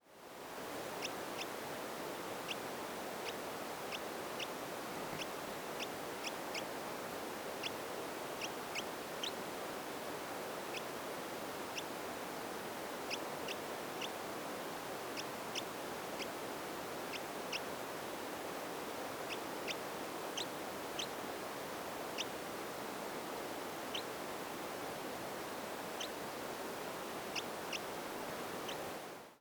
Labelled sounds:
Red Crossbill (Loxia curvirostra)
- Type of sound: call
- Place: Sääre, Torgu vald, Saaremaa, Estonia
- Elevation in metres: 10
- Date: 2023-10-23 09:30